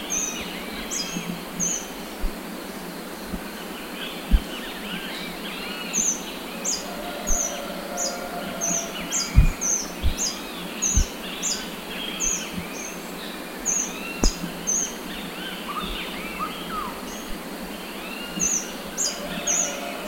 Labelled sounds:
Scale-throated Hermit (Phaethornis eurynome)
- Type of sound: song